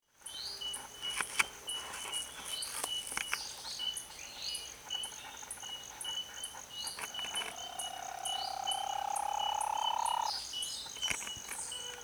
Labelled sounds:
White-breasted Tapaculo (Eleoscytalopus indigoticus)
- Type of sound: call, song
- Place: Reserva Natural Salto Morato, Guaraqueçaba, Paraná, Brazil
- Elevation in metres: 30
- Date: 2015-09-19 15:00